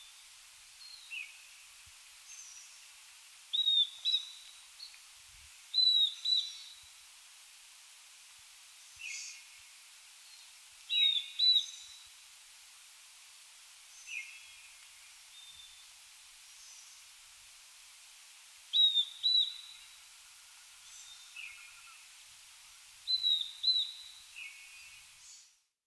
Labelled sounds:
Tumbes Pewee (Contopus punensis)
- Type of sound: song